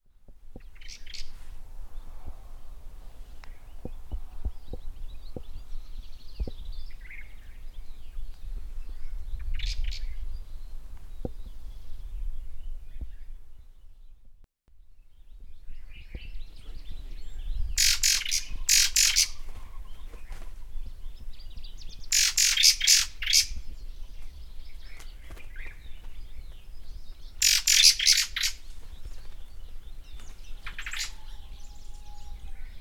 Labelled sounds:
Yemen Thrush (Turdus menachensis)
- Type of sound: call
- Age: adult
- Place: Al Soudah Waterfall, Saudi Arabia
- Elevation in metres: 2600
- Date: 2022-03-29 06:30
- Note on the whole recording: Quiet calls from one bird of pair, and then after a short pause, much louder calls from same bird after a second pair flew into same bush